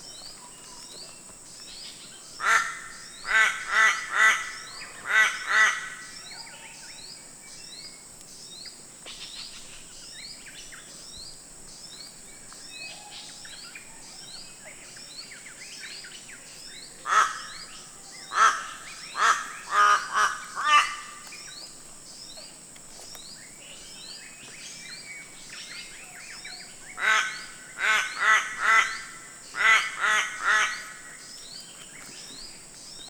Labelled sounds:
Torresian Crow (Corvus orru)